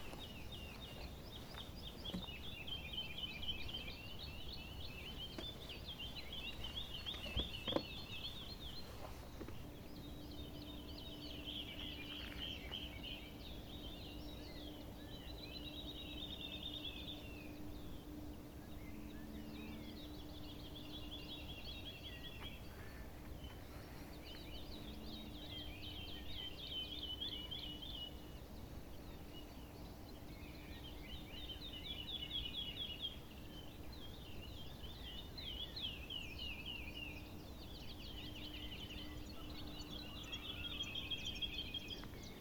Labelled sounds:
Woodlark (Lullula arborea)